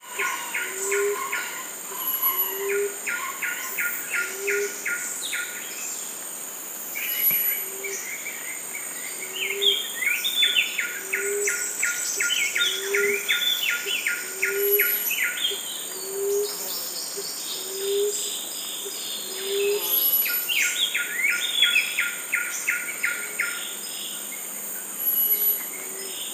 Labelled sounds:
Common Emerald Dove (Chalcophaps indica)
- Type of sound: call
- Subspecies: indica
- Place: Nee Soon Swamp, Singapore
- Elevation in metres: 40
- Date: 2021-07-24 11:30